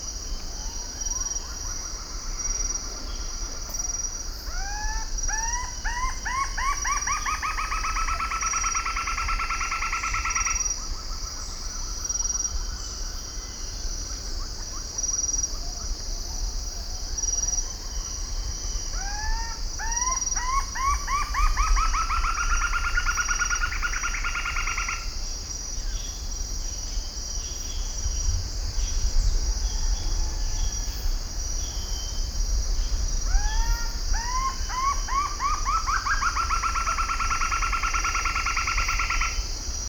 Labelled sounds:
Numfor Paradise Kingfisher (Tanysiptera carolinae)
- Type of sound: call